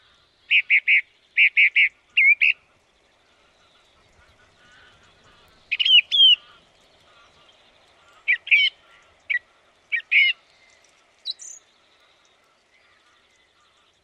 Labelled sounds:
Song Thrush (Turdus philomelos)
- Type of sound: song